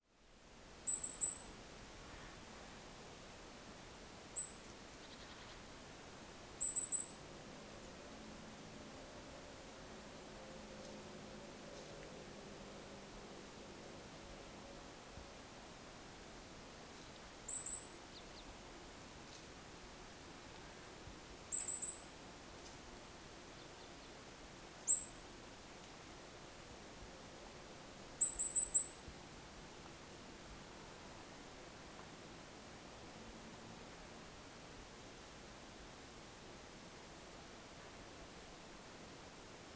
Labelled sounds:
Common Firecrest (Regulus ignicapilla)
- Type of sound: call
- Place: Djebel Statir, Ghardimaou, Jendouba, Tunisia
- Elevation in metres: 1000
- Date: 2015-11-13 16:10